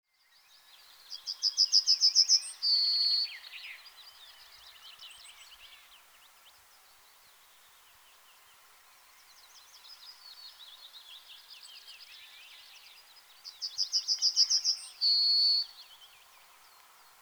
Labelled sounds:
Yellowhammer (Emberiza citrinella)
- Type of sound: song
- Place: Hornborgasjön, Västra Götalands län, Sweden
- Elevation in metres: 120
- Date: 1965-05-17 00:00